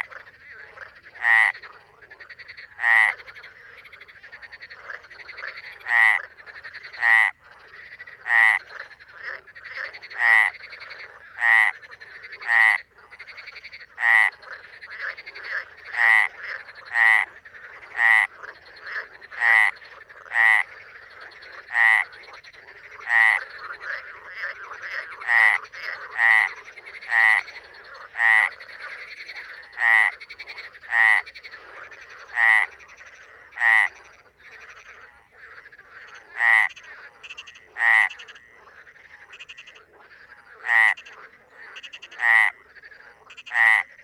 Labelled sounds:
Mediterranean Tree Frog (Hyla meridionalis)
- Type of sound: advertisement call